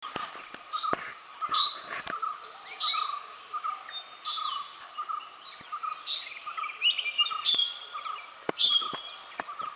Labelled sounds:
White-cheeked Barbet (Psilopogon viridis)
- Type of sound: call
- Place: Kumily, Idukki, Kerala, India
- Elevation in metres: 900
- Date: 2018-02-01 16:00